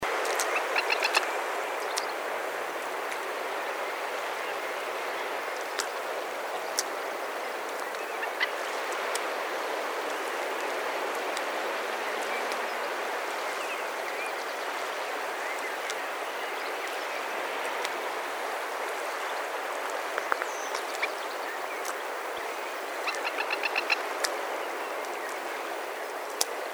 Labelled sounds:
Masked Lapwing (Vanellus miles)
- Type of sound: call
- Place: Akaroa, Canterbury, New Zealand
- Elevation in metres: 0
- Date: 2014-12-05 20:00
- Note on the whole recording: Alarm calls from a pair that had been foraging on a mud beach, then took flight as I approached